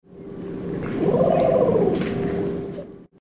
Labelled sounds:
Pacific Imperial Pigeon (Ducula pacifica)
- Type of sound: call
- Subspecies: pacifica
- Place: Caqalai Island, Fiji
- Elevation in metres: 1
- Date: 2012-06-08 16:47
- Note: Natural vocalisation. Bird resting in Coconut Palm. Recording equipment: Telinga Pro 7 stereo dat mic, sound devices 702